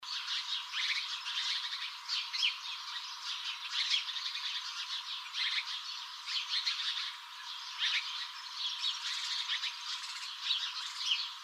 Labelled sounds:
House Sparrow (Passer domesticus)
- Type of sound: call
- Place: parque del alamillo, sevilla, andalucía, Spain
- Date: 2015-04-10
- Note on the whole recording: Group in the morning. Urban park with natural vegetation and two lagoons. Grupo por la mañana temprano tras despertarse. Un gran parque periurbano con mucha vegetación autóptona y dos lagunas